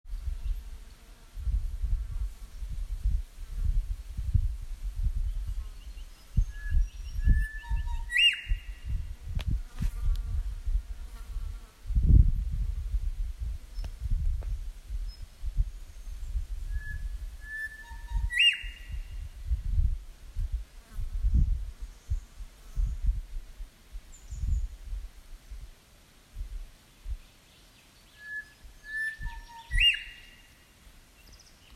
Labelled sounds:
Grey Shrikethrush (Colluricincla harmonica)
- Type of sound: call
- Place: Mount Mee, Moreton Bay Region, Queensland, Australia
- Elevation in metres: 460
- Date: 2023-08-25 11:30
- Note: That little bird (barely bigger than a miner, grey) was VERY curious of me imitating his call, and came closer and closer, calling out (see other files, 4 in all). Very nice interaction! Sorry I am not Australian so not sure about the species, it sounded a bit like a Figbird, yet I only heard a Figbird once so can not say for sure... As soon as someone knowledgeable has 2 minutes to confirm I will update the page. Apologies!